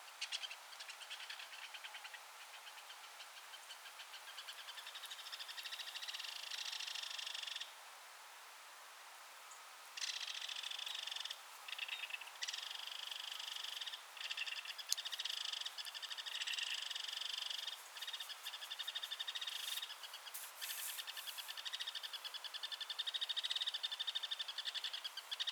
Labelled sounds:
Belted Kingfisher (Megaceryle alcyon)